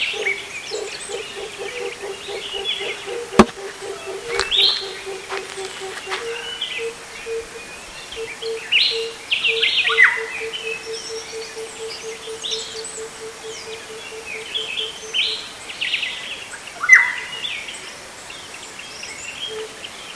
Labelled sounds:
Tambourine Dove (Turtur tympanistria)
- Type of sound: call